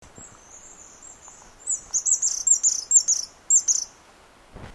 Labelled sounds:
Black-capped Tyrannulet (Phyllomyias nigrocapillus)
- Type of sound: song
- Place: Parque Natural Munchique, sector Romelia, Colombia
- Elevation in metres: 2450
- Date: 2010-02-04 10:30